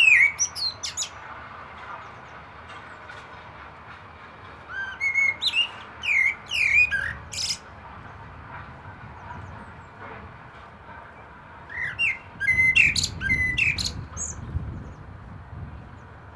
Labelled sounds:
Common Blackbird (Turdus merula)
- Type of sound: song